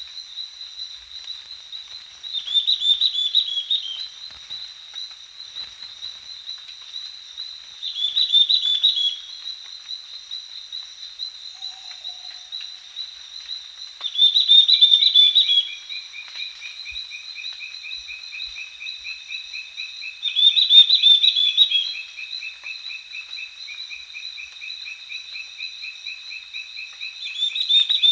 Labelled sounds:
Ferruginous-backed Antbird (Myrmoderus ferrugineus)
- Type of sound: song